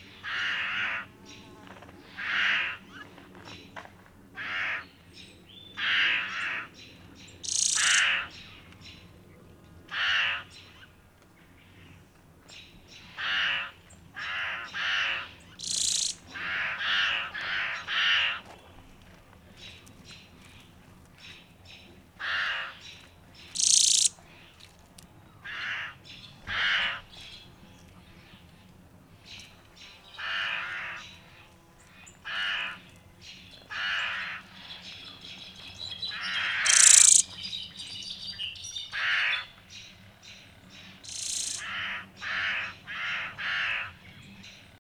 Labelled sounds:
Crescent-chested Warbler (Oreothlypis superciliosa)
- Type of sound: song